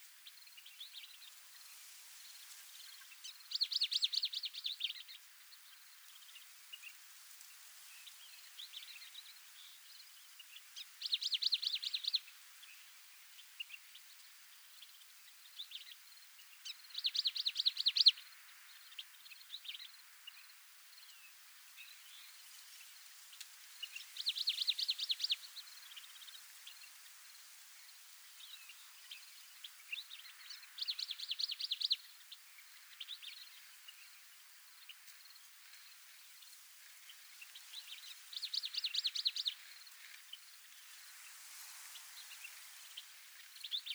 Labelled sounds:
Canyon Towhee (Melozone fusca)
- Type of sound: song